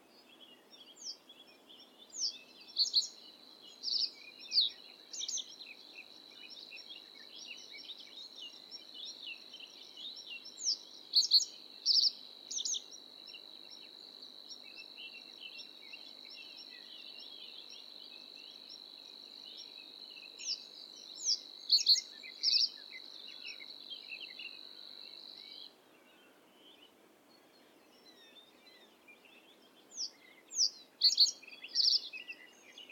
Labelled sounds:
Common Reed Bunting (Emberiza schoeniclus)
- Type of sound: begging call